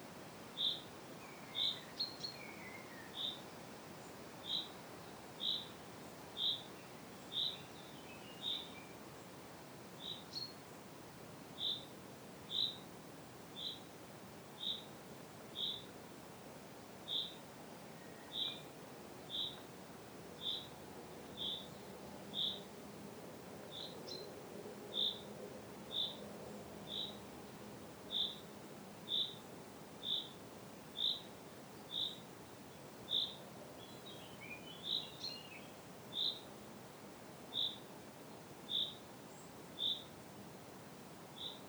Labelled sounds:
Common Chaffinch (Fringilla coelebs)